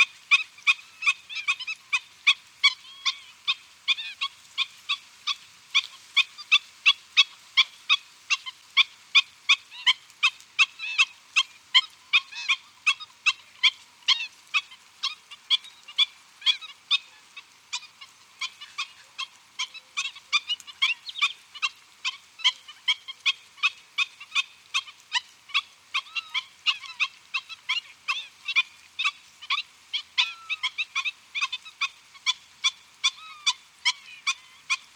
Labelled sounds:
Black-winged Stilt (Himantopus himantopus)
- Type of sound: call